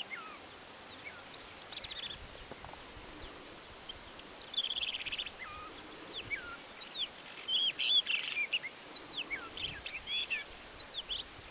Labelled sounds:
Common Rock Thrush (Monticola saxatilis)
- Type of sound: song